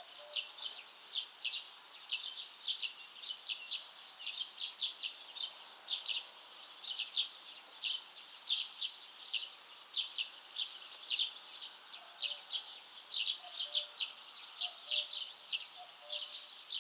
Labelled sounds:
Eurasian Tree Sparrow (Passer montanus)